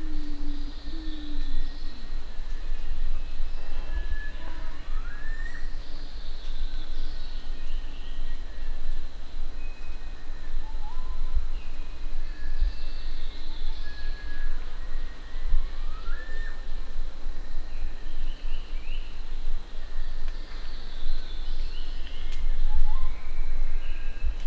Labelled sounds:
Afep Pigeon (Columba unicincta)
- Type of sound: song